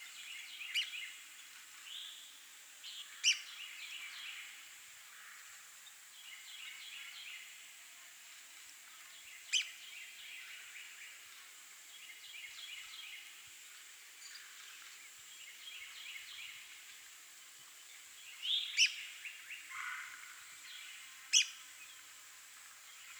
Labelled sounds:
Red-cockaded Woodpecker (Leuconotopicus borealis)